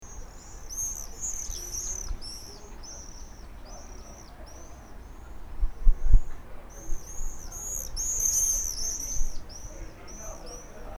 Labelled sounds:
Common Swift (Apus apus)
- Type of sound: flight call
- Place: Great Britain (near Oakham), Rutland, England, United Kingdom
- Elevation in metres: 110
- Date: 2020-07-30 17:00
- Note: Calls from birds low over town buildings